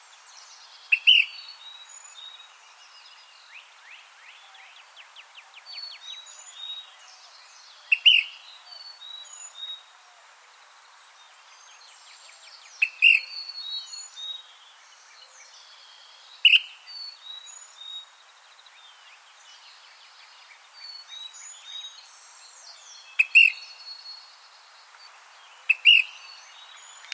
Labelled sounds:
Ash-throated Flycatcher (Myiarchus cinerascens)
- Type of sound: call
- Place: Kreutzberg Canyon Natural Area, Boerne, Kendall, Texas, United States
- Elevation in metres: 380
- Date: 2012-03-14 10:30